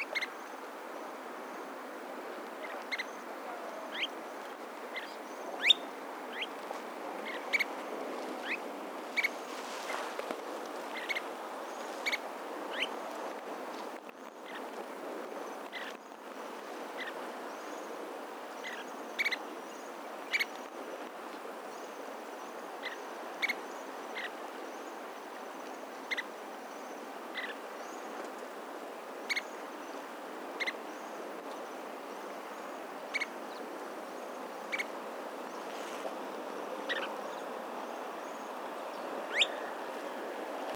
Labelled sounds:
Kentish Plover (Charadrius alexandrinus)
- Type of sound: call